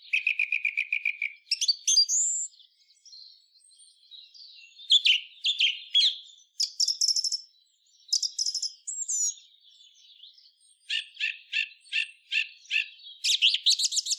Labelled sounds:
Song Thrush (Turdus philomelos)
- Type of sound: song